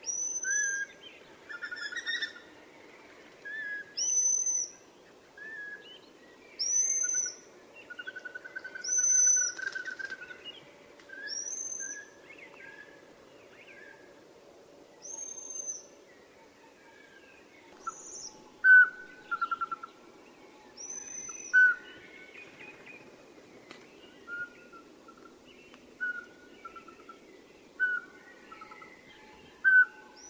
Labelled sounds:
Eurasian Pygmy Owl (Glaucidium passerinum)